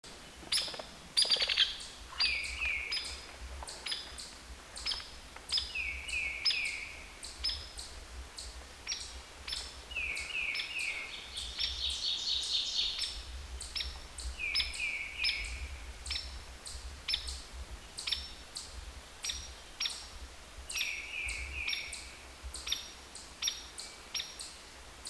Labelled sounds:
Hairy Woodpecker (Leuconotopicus villosus)
- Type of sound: alarm call
- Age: adult
- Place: Tillinghast Pond Management Area (near West Greenwich), Kent County, Rhode Island, United States
- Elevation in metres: 130
- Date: 2022-06-04 11:30